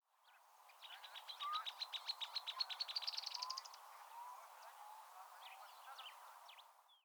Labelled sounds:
Moustached Turca (Pteroptochos megapodius)
- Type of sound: song
- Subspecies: megapodius
- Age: adult
- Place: Cerro Manquehue, Chile
- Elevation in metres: 1500
- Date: 2020-09-15 11:30